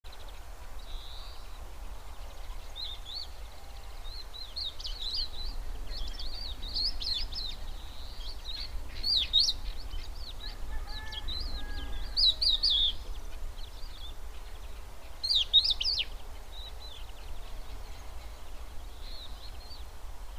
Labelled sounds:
Crested Lark (Galerida cristata)
- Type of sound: flight call
- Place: espartinas, sevilla, andalucía, Spain
- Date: 2017-03-14
- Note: Grabado en un olivar avandonado cerca de otro que sí se trabaja